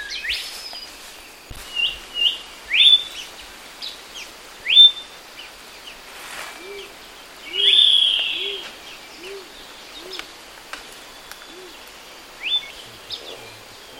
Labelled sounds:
Wallacean Whistler (Pachycephala arctitorquis)